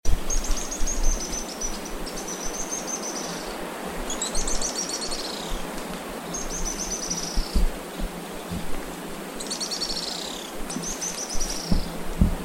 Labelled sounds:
Araucaria Tit-Spinetail (Leptasthenura setaria)
- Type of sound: song
- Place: Extrema, Minas Gerais, Brazil
- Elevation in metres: 1100
- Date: 2011-01-27 10:30